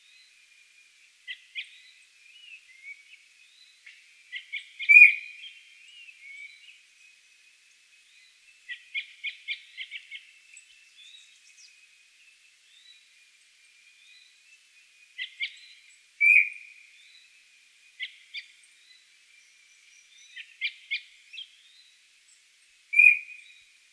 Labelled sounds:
Oxapampa Antpitta (Grallaria centralis)
- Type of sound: song